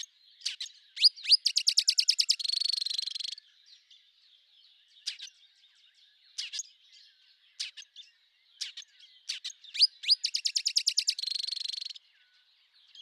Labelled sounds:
White-throated Towhee (Melozone albicollis)
- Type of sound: song